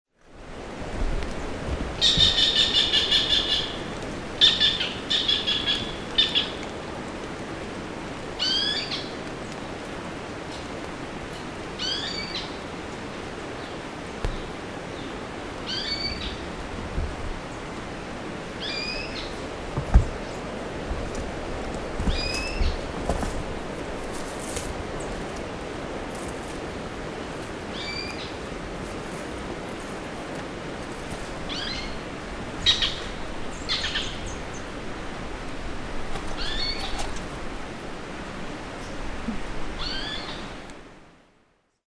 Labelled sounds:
Eared Quetzal (Euptilotis neoxenus)
- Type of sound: call
- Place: Rucker Canyon Trail, Chiricahua Mtns, Cochise County, Arizona, United States
- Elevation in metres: 1900
- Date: 2020-08-29 13:17